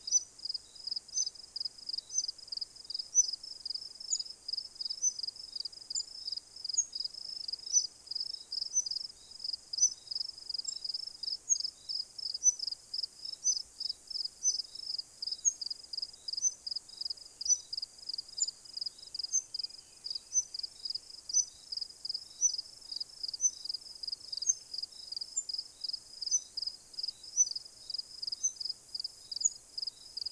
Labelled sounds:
Blue-throated Mountaingem (Lampornis clemenciae)
- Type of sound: song